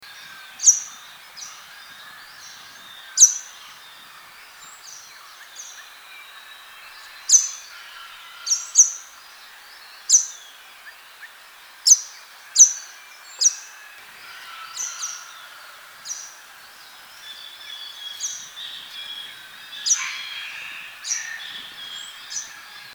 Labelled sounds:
Short-tailed Starling (Aplonis minor)
- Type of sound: call
- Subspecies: minor
- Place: Bedugal Botanic Gardens, Baturiti, Tabanan Regency, Bali, Indonesia
- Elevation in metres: 1400
- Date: 2017-08-28 06:16